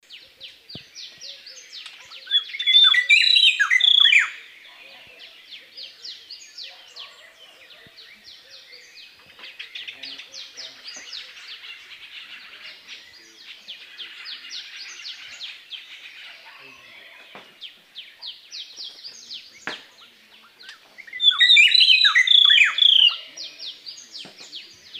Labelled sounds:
White-browed Robin-Chat (Cossypha heuglini)
- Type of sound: duet, song
- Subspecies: heuglini
- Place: Nature's Prime Island, Lake Bunyonyi, Kigezi District, Uganda
- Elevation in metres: 1965
- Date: 2010-07-01 7:43
- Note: pair, same birds as 64970xc; probably this location